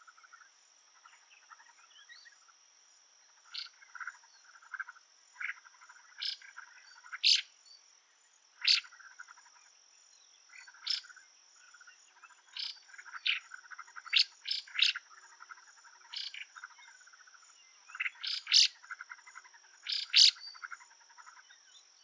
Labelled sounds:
White-browed Laughingthrush (Pterorhinus sannio)
- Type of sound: call